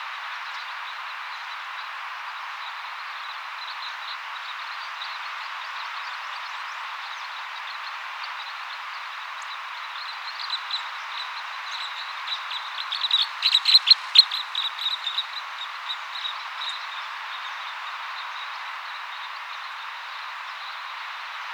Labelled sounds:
Red Crossbill (Loxia curvirostra)
- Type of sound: call
- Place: Baikal Ringing Station, Tankhoy, Irkutsk, Russian Federation
- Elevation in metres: 440
- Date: 2018-05-18 06:02